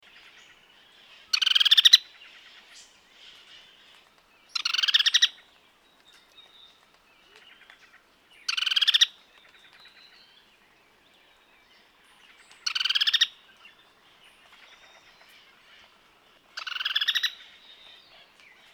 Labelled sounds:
Blackish-headed Spinetail (Synallaxis tithys)
- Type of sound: song
- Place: Ecuador Jorupe reserve, east of Macará, Loja, Ecuador
- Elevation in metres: 700
- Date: 2013-01-24 09:00